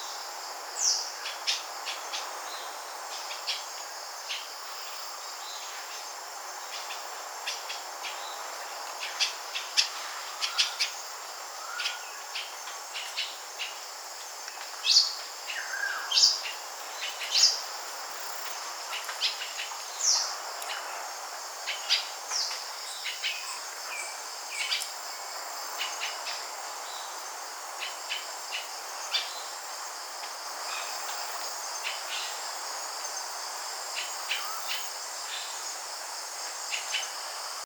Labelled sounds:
Pacific Swallow (Hirundo tahitica)